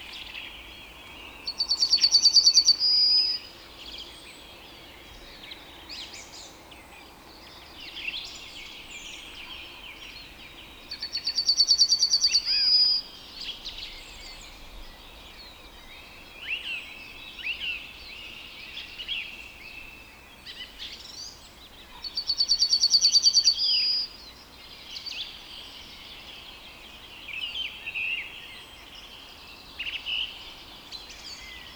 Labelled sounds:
Yellowhammer (Emberiza citrinella)
- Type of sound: song